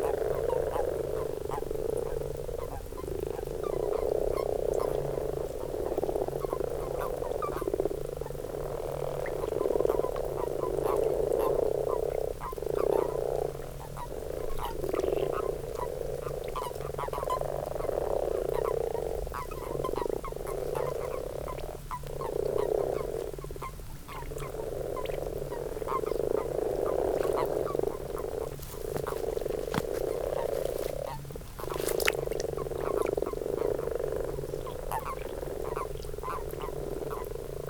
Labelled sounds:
Common Frog (Rana temporaria)
- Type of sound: advertisement call